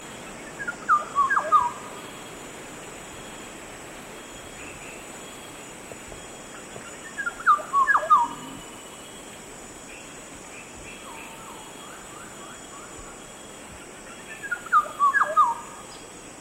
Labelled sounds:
Brown Oriole (Oriolus szalayi)
- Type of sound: song
- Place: Tangguh, West Papua, Indonesia
- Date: 2002-03-29 17:25